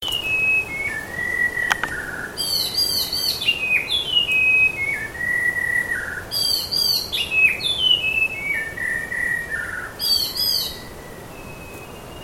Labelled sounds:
Visayan Shama (Copsychus superciliaris)
- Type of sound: song
- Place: Sibaliw, Aklan Province, Panay, Philippines
- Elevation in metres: 800
- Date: 2014-02-16 16:30